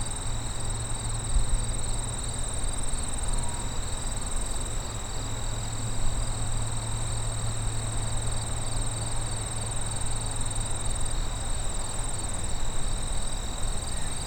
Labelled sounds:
Four-spotted tree cricket (Oecanthus quadripunctatus)
- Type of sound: calling song
- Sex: male
- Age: adult
- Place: Croton Point Park, Croton-on-Hudson, Westchester County, New York, United States
- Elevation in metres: 30
- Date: 2023-09-22 14:21
- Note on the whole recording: Same as previous. Windy and partly cloudy. Ambient temperature may not reflect cricket's temperature